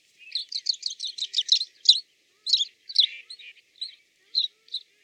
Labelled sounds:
Red-necked Stint (Calidris ruficollis)
- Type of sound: flight call
- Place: Zavkhan, Uvs, Mongolia
- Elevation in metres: 1100
- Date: 2022-09-05 19:00